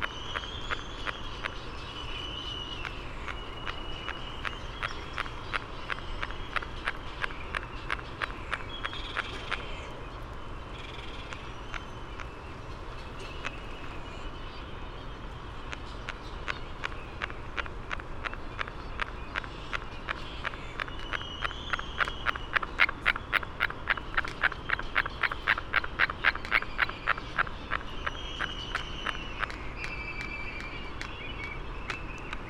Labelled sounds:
White Tern (Gygis alba)
- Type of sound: call